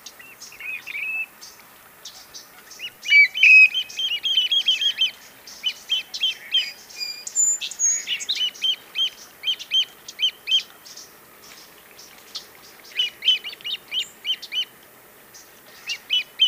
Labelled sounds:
Western Grebe (Aechmophorus occidentalis)